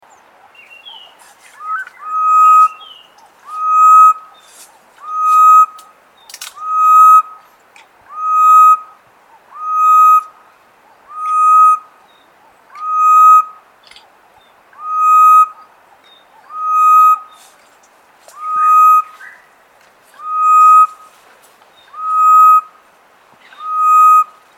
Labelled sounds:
Grey-headed Bushshrike (Malaconotus blanchoti)
- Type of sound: song
- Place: Melka Ghuba, Oromia, Ethiopia
- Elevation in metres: 750
- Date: 2015-12-20